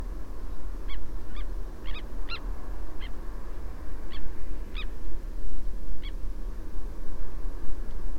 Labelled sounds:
Sandwich Tern (Thalasseus sandvicensis)
- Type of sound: flight call
- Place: Rosslare Harbour, Wexford, County Wexford, Ireland
- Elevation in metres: 20
- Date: 2022-04-16 02:00